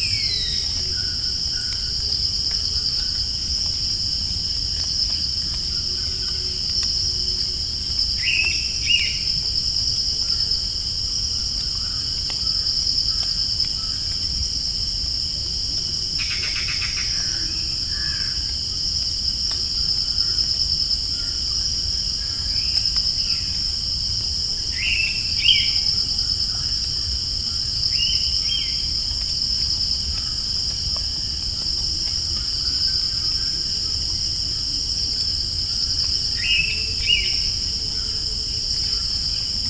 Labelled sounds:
Indian Pitta (Pitta brachyura)
- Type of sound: call